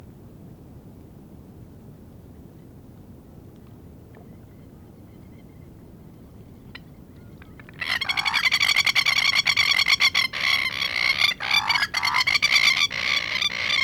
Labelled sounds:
Masked Lapwing (Vanellus miles)
- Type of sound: call, flight call
- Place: Coorong National Park, Narrung, Coorong District Council, South Australia, Australia
- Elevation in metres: 0
- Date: 2022-02-20 06:00